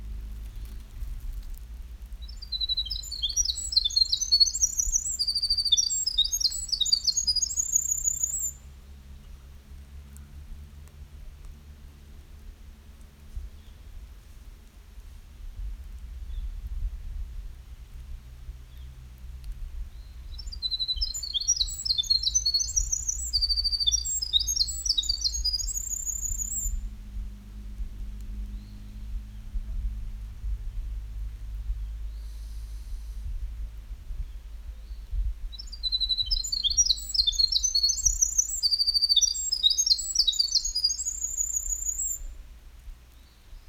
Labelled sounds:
Winter Wren (Troglodytes hiemalis)
- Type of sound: song
- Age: adult
- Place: Lac Simon, Duhamel, Québec, Canada
- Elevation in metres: 220
- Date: 2022-07-04 10:07
- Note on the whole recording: Mature mixed forest bordering Lake Simon. One individual perched on a dead shrub, 2 meters above ground. Distance from recordist : 3 meters. Weather : 23 oC, sunny, calm